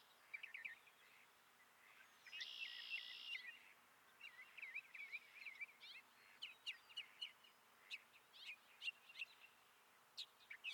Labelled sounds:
Northern Mockingbird (Mimus polyglottos)
- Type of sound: song